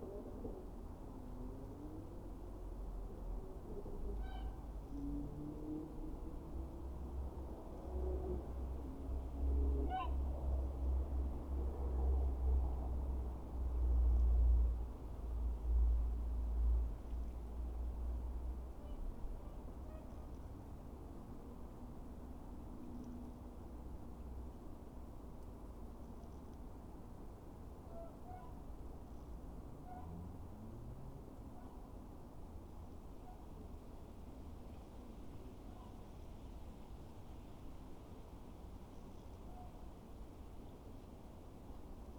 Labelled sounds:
Whooper Swan (Cygnus cygnus)
- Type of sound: nocturnal flight call
- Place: Great Britain (near Huddersfield), West Yorkshire, England, United Kingdom
- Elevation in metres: 150
- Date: 2021-10-16 22:06